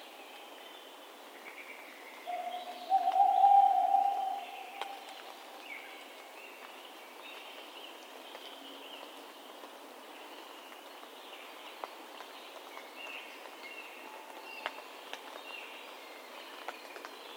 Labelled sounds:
Tawny Owl (Strix aluco)
- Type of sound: song